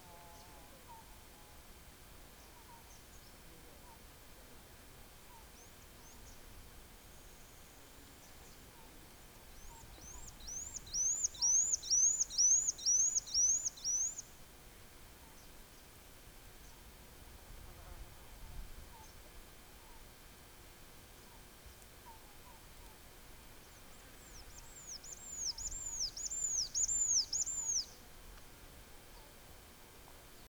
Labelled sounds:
Indochinese Bush Lark (Mirafra erythrocephala)
- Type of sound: song